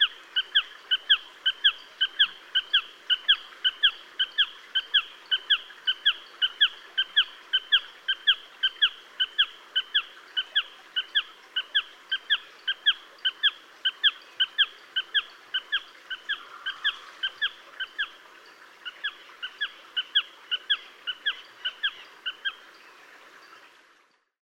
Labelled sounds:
Magellanic Tapaculo (Scytalopus magellanicus)
- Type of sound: song